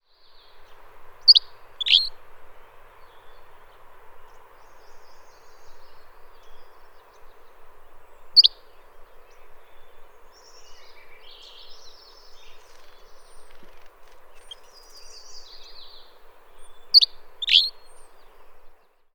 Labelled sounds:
American Dusky Flycatcher (Empidonax oberholseri)
- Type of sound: song
- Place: Pacific Creek, Grand Teton NP, Wyoming, United States
- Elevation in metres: 2077
- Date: 2007-06-27 07:36